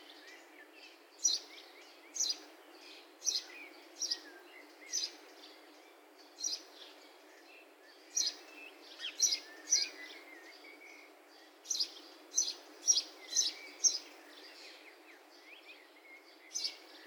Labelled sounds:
House Sparrow (Passer domesticus)